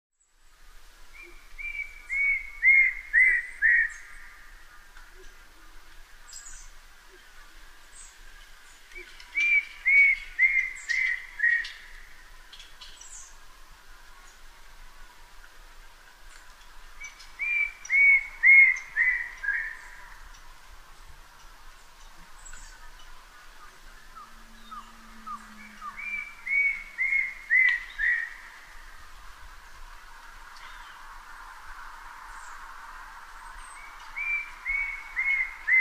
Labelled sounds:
Ocellated Quail (Cyrtonyx ocellatus)
- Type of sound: call
- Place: Vega del Volcan, San Marcos, Guatemala
- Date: 2024-02-14 17:00
- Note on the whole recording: Spontaneous female call in late afternoon